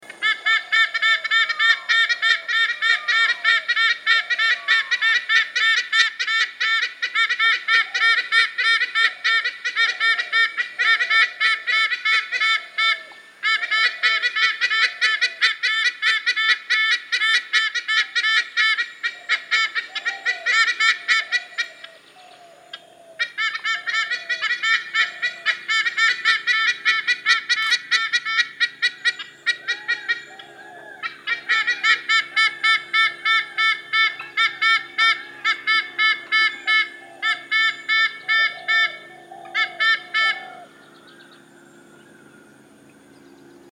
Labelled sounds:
White-bellied Sea Eagle (Haliaeetus leucogaster)
- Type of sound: call
- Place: Udawalawe NP, Uva Province, Sri Lanka
- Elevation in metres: 120
- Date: 2014-12-22